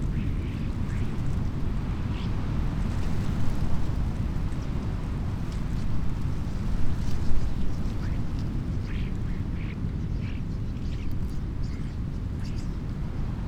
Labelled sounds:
Common Starling (Sturnus vulgaris)
- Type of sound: call, flight call
- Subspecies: vulgaris
- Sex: female, male
- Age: adult
- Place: Ryedale District (near West Lutton), North Yorkshire, England, United Kingdom
- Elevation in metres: 130
- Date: 2022-12-26 12:19
- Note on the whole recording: Starling call ... time edited unattended extended recording ... background noise ... starling flock foraging ... flying into tree when disturbed